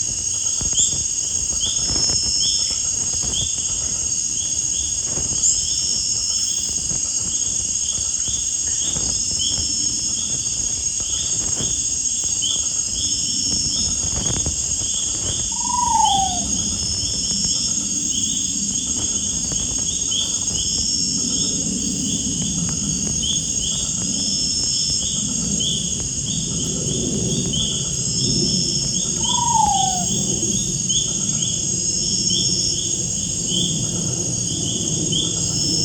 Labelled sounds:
Choco Screech Owl (Megascops centralis)
- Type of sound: call